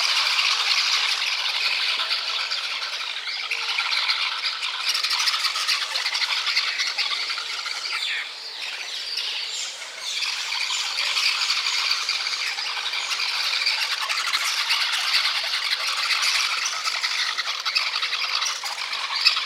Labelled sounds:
South African Cliff Swallow (Petrochelidon spilodera)
- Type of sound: colony